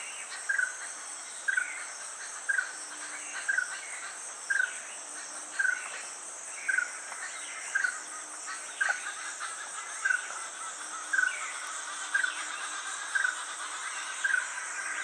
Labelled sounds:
Yellow-fronted Tinkerbird (Pogoniulus chrysoconus)
- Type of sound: song